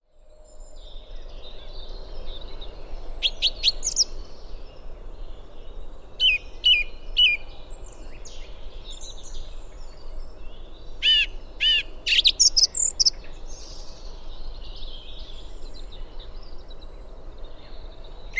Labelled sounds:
Song Thrush (Turdus philomelos)
- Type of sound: song
- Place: Jönköping, Jönköpings län, Sweden
- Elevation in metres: 240
- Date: 2016-04-09 06:00